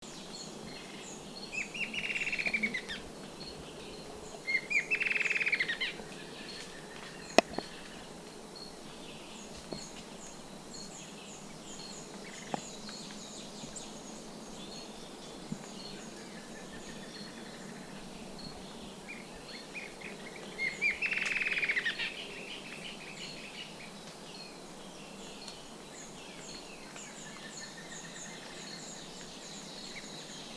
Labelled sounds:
Rufous-margined Antwren (Herpsilochmus rufimarginatus)
- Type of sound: song
- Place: Alagoinhas, Bahia, Brazil
- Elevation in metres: 150
- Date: 2014-03-22 06:00
- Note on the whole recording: FCF0799 - Fonoteca Casa da Floresta